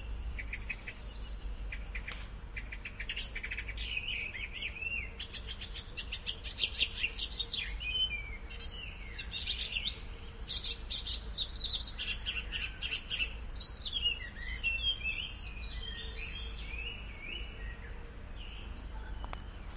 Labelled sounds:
Icterine Warbler (Hippolais icterina)
- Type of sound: song